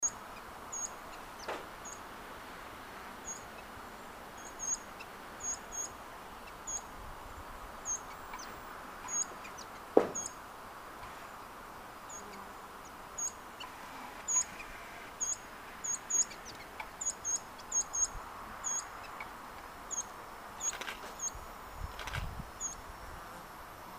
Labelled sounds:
Taiwan Fulvetta (Fulvetta formosana)
- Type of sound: call
- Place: Dasyeushan Forest Reserve, Taiwan
- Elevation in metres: 2700
- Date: 2009-04-25 11:00
- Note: Treated as a good species, endemic to Taiwan - Taiwan Fulvetta - by some recent authors